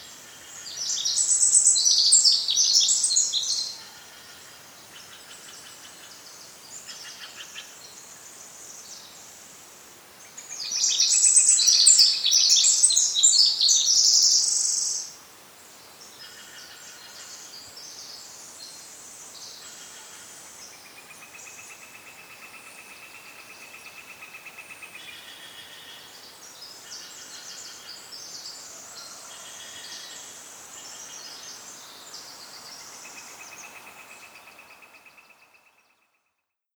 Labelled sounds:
Pacific Wren (Troglodytes pacificus)
- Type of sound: song